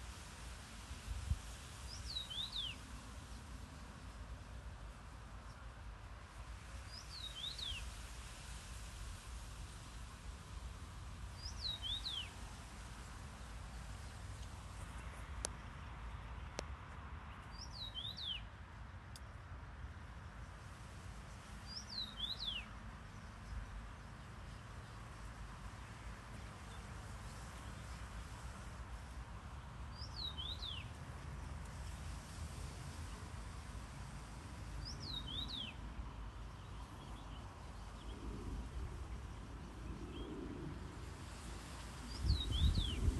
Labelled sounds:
Common Rosefinch (Carpodacus erythrinus)
- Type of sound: song